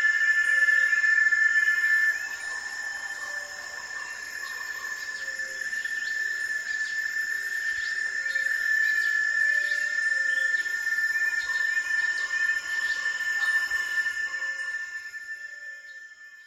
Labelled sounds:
Little Chachalaca (Ortalis motmot)
- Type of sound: song